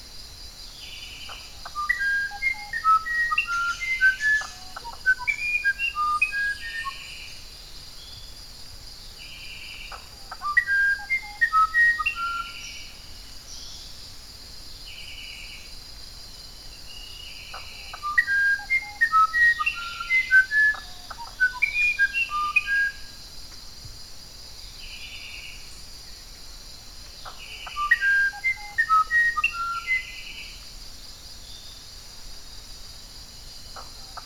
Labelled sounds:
Musician Wren (Cyphorhinus arada)
- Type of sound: song